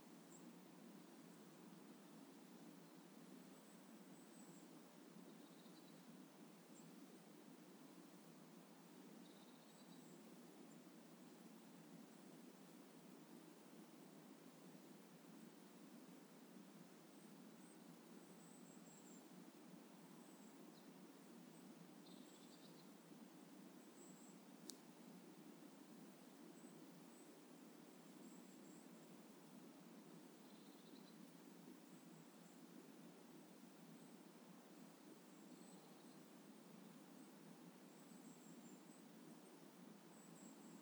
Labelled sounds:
Goldcrest (Regulus regulus)
- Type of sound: call